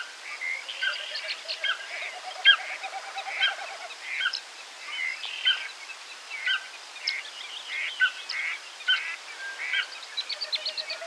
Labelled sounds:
Golden Eagle (Aquila chrysaetos)
- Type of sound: call